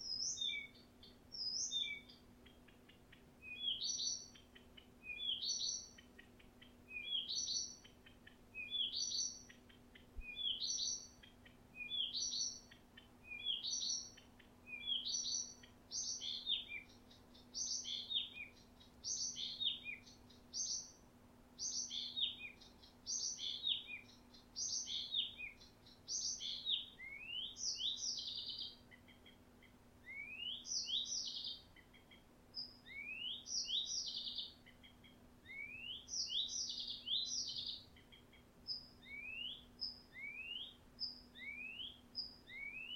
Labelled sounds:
Blyth's Reed Warbler (Acrocephalus dumetorum)
- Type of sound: song